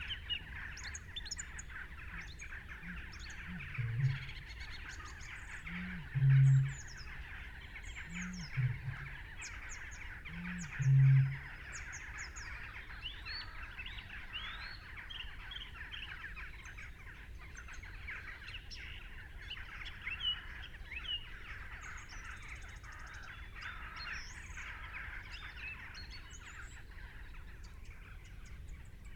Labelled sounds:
Eurasian Bittern (Botaurus stellaris)
- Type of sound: song
- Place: Mendip District (near Westhay), Somerset, England, United Kingdom
- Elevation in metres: 0
- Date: 2017-05-12 21:07